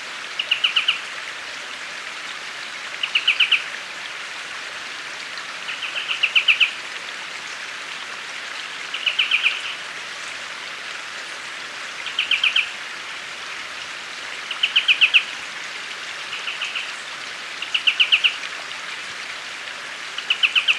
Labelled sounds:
Ochre-flanked Tapaculo (Eugralla paradoxa)